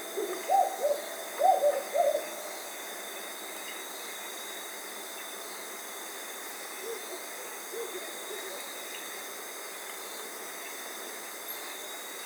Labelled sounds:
African Wood Owl (Strix woodfordii)